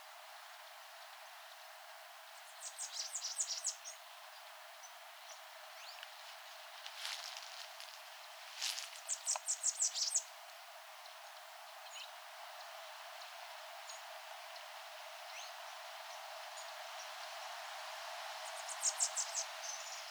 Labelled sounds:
Bananaquit (Coereba flaveola)
- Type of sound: song